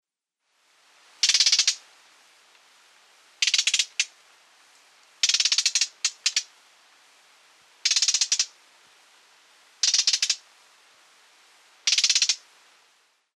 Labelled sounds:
Munchique Wood Wren (Henicorhina negreti)
- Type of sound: Natural alarm call
- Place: Entre La Romelia y El Planchon (PNN Munchique), Charguayaco, Vereda La Romelia, Mpio El Tambo, Cauca, Colombia
- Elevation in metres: 2585
- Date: 2000-09-29